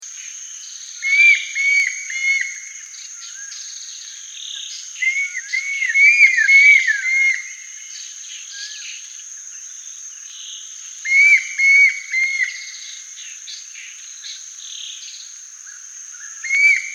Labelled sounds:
Brown-winged Kingfisher (Pelargopsis amauroptera)
- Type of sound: song
- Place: Krabi, Thailand
- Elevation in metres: 0
- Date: 2002-04-09
- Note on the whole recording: High in tree is mangrove